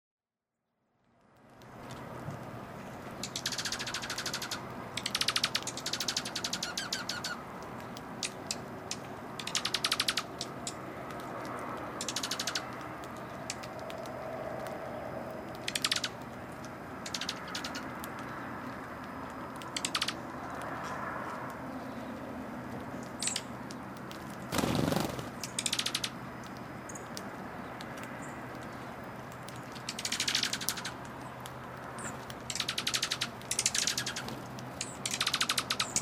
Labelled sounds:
Dark-eyed Junco (Junco hyemalis)
- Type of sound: alarm call, call, flight call
- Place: Sidney, Capital, British Columbia, Canada
- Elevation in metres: 10
- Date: 2013-11-05 07:00
- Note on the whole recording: Up to 20 juncos, mostly males, scrapping over a feeding of millet on the patio in a light drizzle. It's necessary to set up the mic just as dawn is breaking to capture a purely junco soundscape. 30 minutes later other species are up and vocal and house sparrows slowly take over the food source